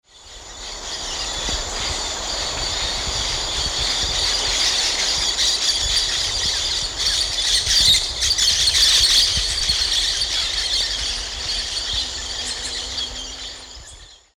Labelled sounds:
Rose-faced Parrot (Pyrilia pulchra)
- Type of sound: flight call
- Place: Esmeraldas: Playa de Oro, village and vicinity, Río Santiago, Ecuador
- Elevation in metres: 750